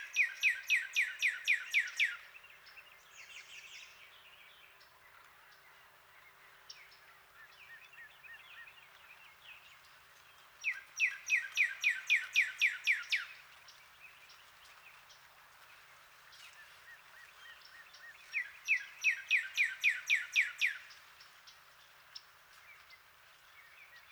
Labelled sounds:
Northern Cardinal (Cardinalis cardinalis)
- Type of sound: song